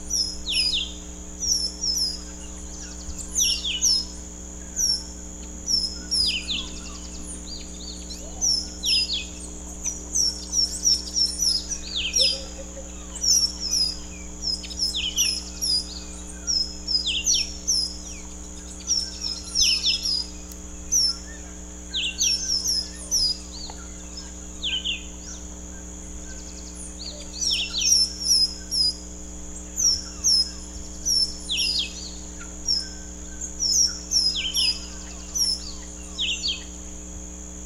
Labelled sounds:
Blue-backed Tanager (Cyanicterus cyanicterus)
- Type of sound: song
- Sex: female, male
- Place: Close to Ramal do Pau Rosa, Manaus, Amazonas, Brazil
- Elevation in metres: 100
- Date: 2017-09-23 07:30